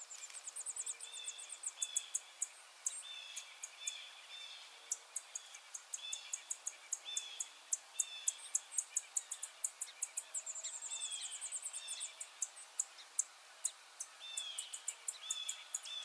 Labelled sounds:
Field Sparrow (Spizella pusilla)
- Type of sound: call